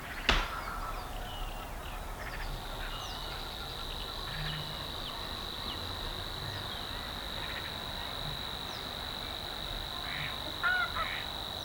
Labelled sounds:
Savi's Warbler (Locustella luscinioides)
- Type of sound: song